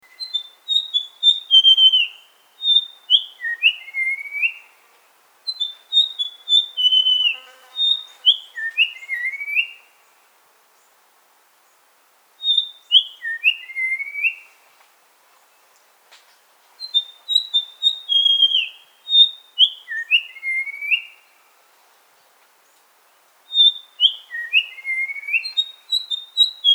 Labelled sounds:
Papuan Logrunner (Orthonyx novaeguineae)
- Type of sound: song
- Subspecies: victorianus
- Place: Papua Barat, nr top of Baliem Valley, Lake Habbema trek, Indonesia
- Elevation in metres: 3300
- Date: 2013-07-22 14:04
- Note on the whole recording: One of same pair as XC167194, XC167196, s XC167198